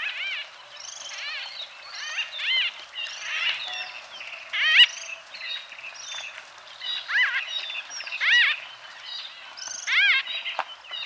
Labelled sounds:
White-fronted Bee-eater (Merops bullockoides)
- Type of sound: call